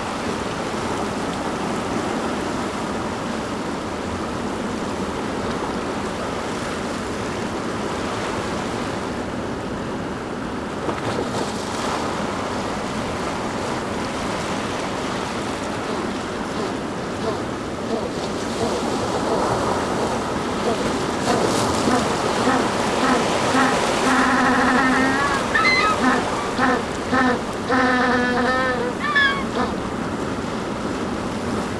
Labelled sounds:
African Penguin (Spheniscus demersus)
- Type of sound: song